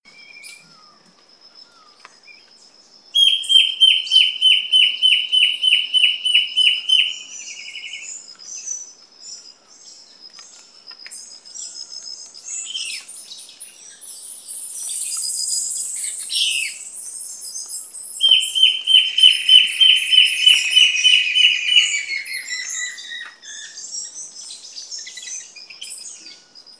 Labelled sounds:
Zeledon's Antbird (Percnostola zeledoni)
- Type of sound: song
- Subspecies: berlepschi
- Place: Milpe Garden, Ecuador
- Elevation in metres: 400
- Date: 2017-10-31 09:30